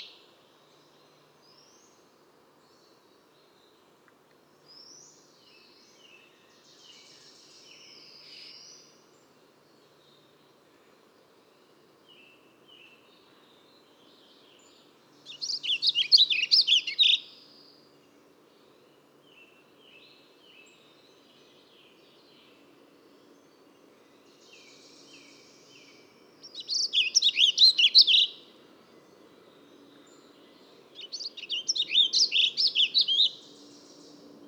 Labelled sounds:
Warbling Vireo (Vireo gilvus)
- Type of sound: song